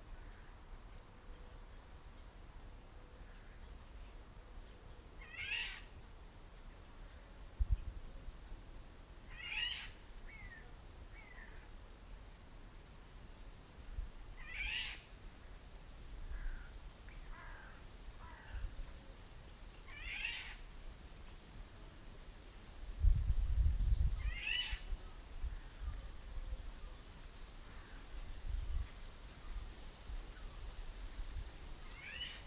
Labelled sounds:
Eurasian Golden Oriole (Oriolus oriolus)
- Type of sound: call